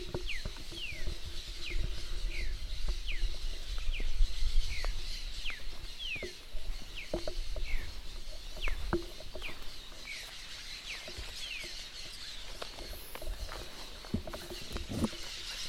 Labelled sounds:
Streaked Saltator (Saltator striatipectus)
- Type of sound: song
- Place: Distracción, La Guajira, Colombia
- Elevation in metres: 460
- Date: 2016-07-02 08:30
- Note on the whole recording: A single individual was singing peched on canopy of dry forest near a small creek. Recording distance was 15 meters